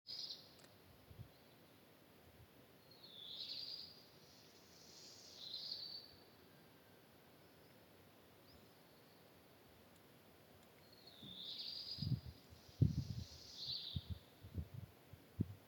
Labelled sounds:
Black Redstart (Phoenicurus ochruros)
- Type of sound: song
- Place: San Giovanni in Fiore, Provincia di Cosenza, Calabria, Italy
- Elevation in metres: 950
- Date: 2023-06-04 04:19